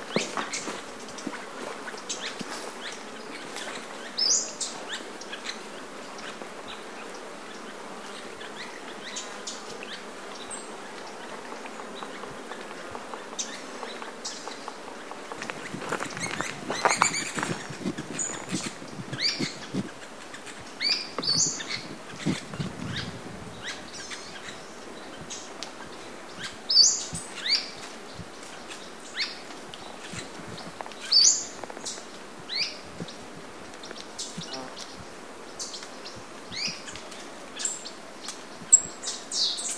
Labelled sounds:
Nutting's Flycatcher (Myiarchus nuttingi)
- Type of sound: call